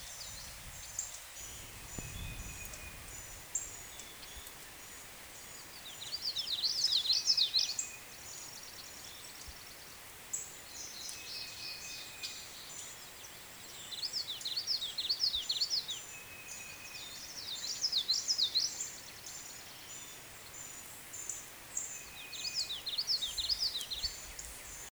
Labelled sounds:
Common Yellowthroat (Geothlypis trichas)
- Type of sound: song